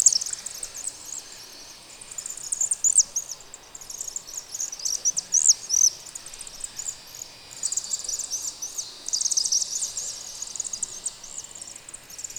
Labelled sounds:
Vaux's Swift (Chaetura vauxi)
- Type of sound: call